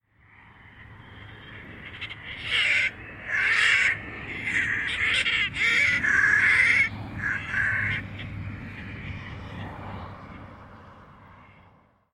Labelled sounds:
Red-necked Grebe (Podiceps grisegena)
- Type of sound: alarm call, song
- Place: Linumer Teiche, Ostprignitz-Ruppin (near Fehrbellin), Brandenburg, Germany
- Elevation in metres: 30
- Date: 2013-04-20 00:00